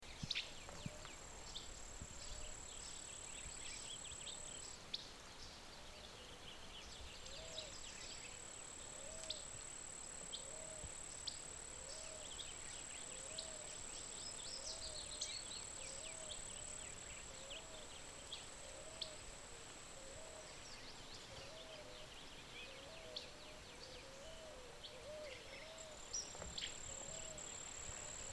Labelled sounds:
American Grey Flycatcher (Empidonax wrightii)
- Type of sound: call, song, song phrases
- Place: San Bernardino National Wildlife Refuge, Cochise County, Arizona, United States
- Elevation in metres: 1100
- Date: 2008-08-30